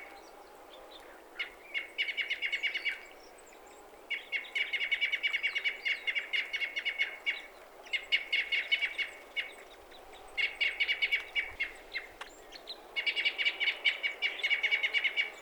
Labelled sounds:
Red Crossbill (Loxia curvirostra)
- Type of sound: call